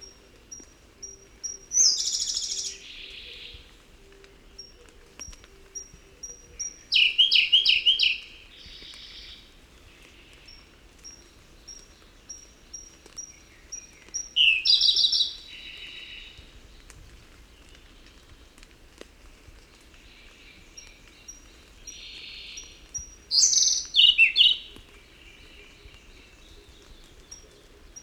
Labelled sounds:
Siberian Blue Robin (Larvivora cyane)
- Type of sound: song